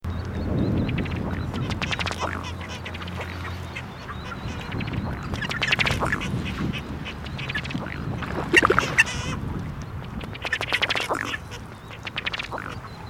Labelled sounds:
Ruddy Duck (Oxyura jamaicensis)
- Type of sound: call
- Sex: male
- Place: Mexico City, Federal District, Mexico
- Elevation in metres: 2200
- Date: 2014-02-10 14:00
- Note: A male doing head bobbing display